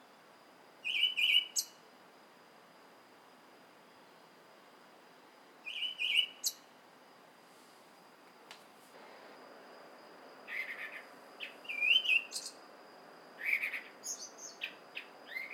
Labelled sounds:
Olive Thrush (Turdus olivaceus)
- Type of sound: dawn song
- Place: Cape Town, Cape Town, Western Cape, South Africa
- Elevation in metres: 70
- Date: 2022-01-23 06:30